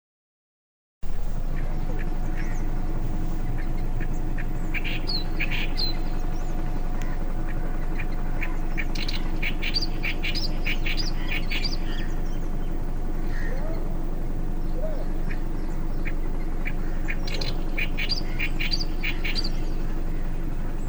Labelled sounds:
Clamorous Reed Warbler (Acrocephalus stentoreus)
- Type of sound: song
- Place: Chennai, Kanchipuram, Tamil Nadu, India
- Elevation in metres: 0
- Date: 2019-04-21 08:08